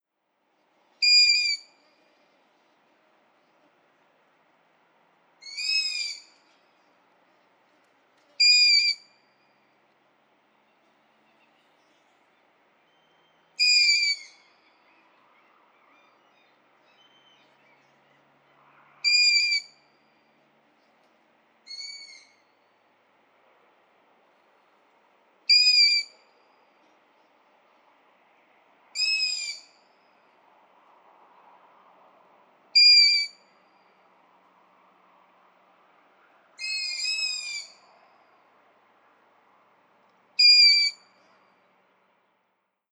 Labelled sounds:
Long-eared Owl (Asio otus)
- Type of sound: begging call
- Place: Ekmans, Umeå, Västerbottens län, Sweden
- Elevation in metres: 10
- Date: 2022-06-25 22:00